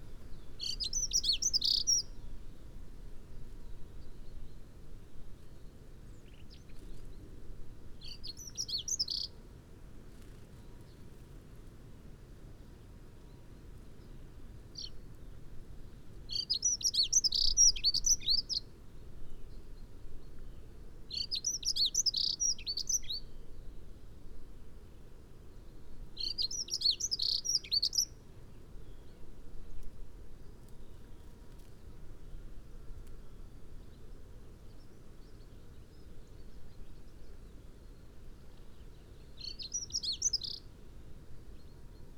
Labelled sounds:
Dunnock (Prunella modularis)